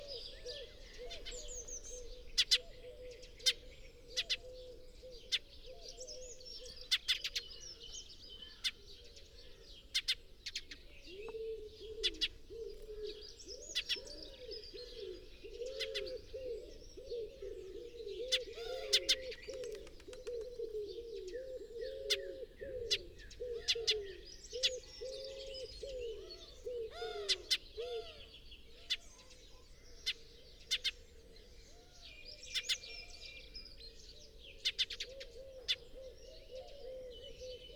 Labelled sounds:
Eurasian Tree Sparrow (Passer montanus)
- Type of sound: call
- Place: Ryedale District (near Helperthorpe), North Yorkshire, England, United Kingdom
- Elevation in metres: 80
- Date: 2016-05-03 05:32